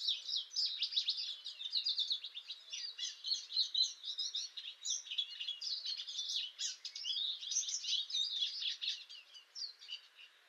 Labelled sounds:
Lesser Goldfinch (Spinus psaltria)
- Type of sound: song